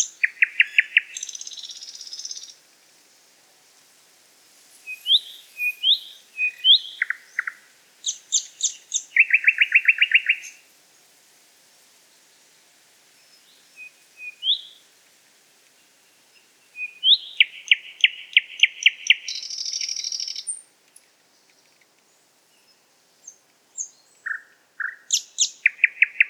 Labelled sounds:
Thrush Nightingale (Luscinia luscinia)
- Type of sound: song